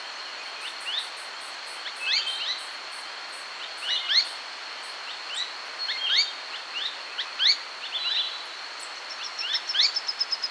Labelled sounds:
Azara's Spinetail (Synallaxis azarae)
- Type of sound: call
- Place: Antioquia, Municipio de Yarumal, Vereda Corcovado, carretera entre el Alto de Ventanas y el Cedro, Finca Villa Nueva., Colombia
- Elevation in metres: 2100
- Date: 2013-05-24 06:50
- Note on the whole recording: Borde de bosque.Reference:OHMYA _0529